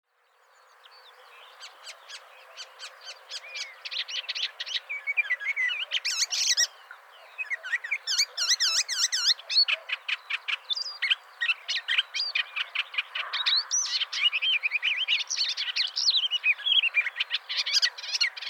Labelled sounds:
Icterine Warbler (Hippolais icterina)
- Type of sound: song
- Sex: male
- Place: Gmina Bieżuń (near Karniszyn), żuromiński, mazowieckie, Poland
- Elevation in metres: 120
- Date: 2015-06-06 06:30
- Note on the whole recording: Same bird: XC249223, XC249224, XC249226. Habitat: bushes in the valley of the river